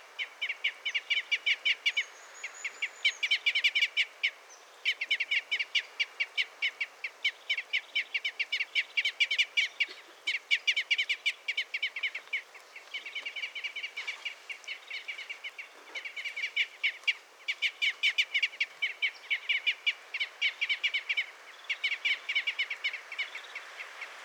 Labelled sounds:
Red Crossbill (Loxia curvirostra)